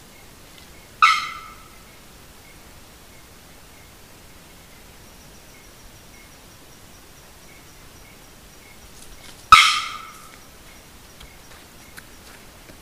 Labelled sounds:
Bearded Bellbird (Procnias averano)
- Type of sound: song
- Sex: male
- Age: adult
- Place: Barbalha, Ceará, Brazil
- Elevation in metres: 950
- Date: 2022-03-14 13:25